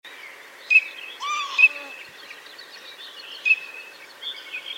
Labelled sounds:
Eurasian Teal (Anas crecca)
- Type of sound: call
- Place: Kvelia, Lierne, Trøndelag, Norway
- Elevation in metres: 320
- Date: 2020-06-21 23:25